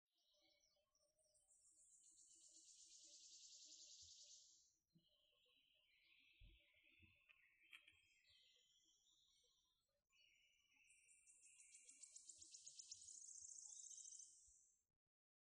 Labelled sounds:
Wood Warbler (Phylloscopus sibilatrix)
- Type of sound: song
- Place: Žytkavicki rajon, Homieĺskaja voblasć, Belarus
- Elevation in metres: 130
- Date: 2018-04-29 11:30